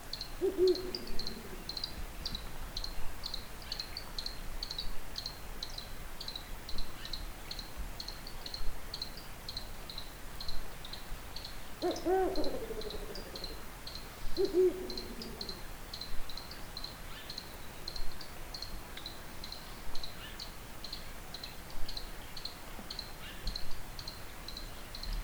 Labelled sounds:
Lesser Horned Owl (Bubo magellanicus)
- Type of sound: song